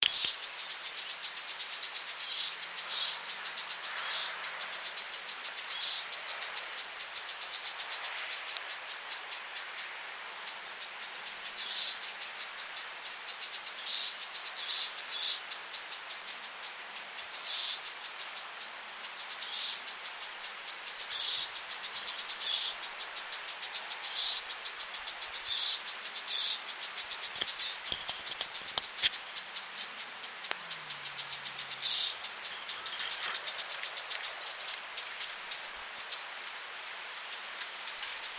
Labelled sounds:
Eurasian Blackcap (Sylvia atricapilla)
- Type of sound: alarm call
- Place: Cotswold District (near Somerford Keynes), Gloucestershire, England, United Kingdom
- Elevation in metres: 90
- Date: 2014-09-06 13:30
- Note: Sound was coming from a dense vegetation and quite a few passerines droped by to see what was going on.I will never know what happened